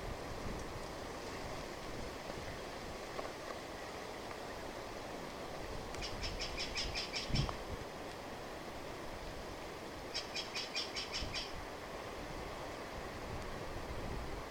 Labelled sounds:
White-streaked Honeyeater (Trichodere cockerelli)
- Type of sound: call